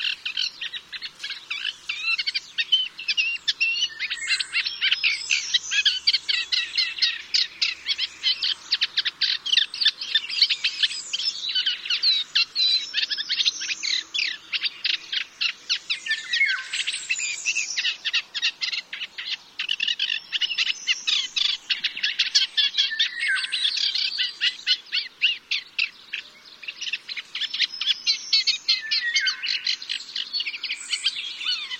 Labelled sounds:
African Reed Warbler (Acrocephalus baeticatus)
- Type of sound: song